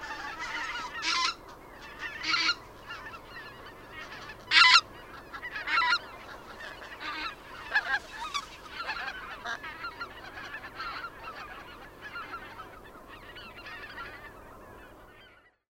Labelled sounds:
Greater White-fronted Goose (Anser albifrons)
- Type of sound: flight call